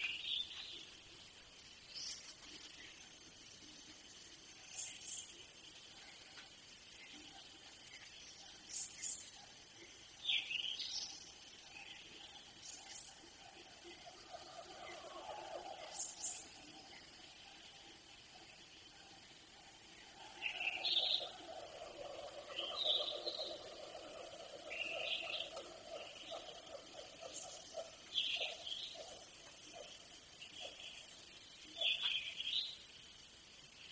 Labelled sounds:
Yellow-rumped Flycatcher (Ficedula zanthopygia)
- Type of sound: song